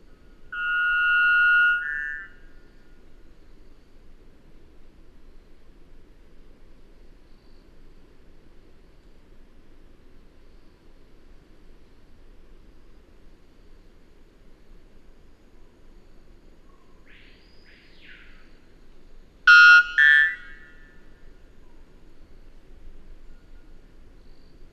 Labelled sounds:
White Bellbird (Procnias albus)
- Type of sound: song